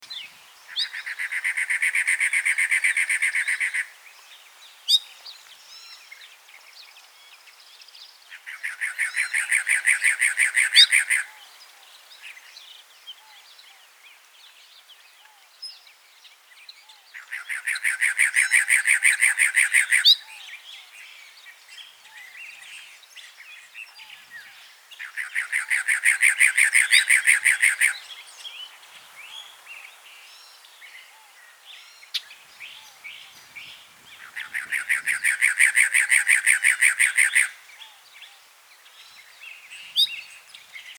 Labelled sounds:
Cactus Wren (Campylorhynchus brunneicapillus)
- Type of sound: song
- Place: Riviera, Kleberg County, Texas, United States
- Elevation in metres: 0
- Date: 2014-04-26 09:55
- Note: Cactus Wren with Hooded Oriole audio-bomb